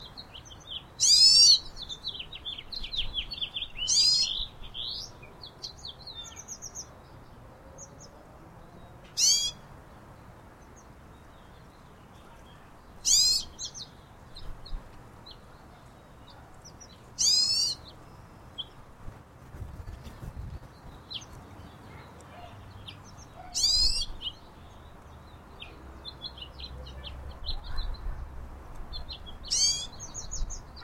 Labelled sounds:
Pine Siskin (Spinus pinus)
- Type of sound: call, song
- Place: Logan, Cache County, Utah, United States
- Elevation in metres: 1400
- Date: 2010-04-30 11:29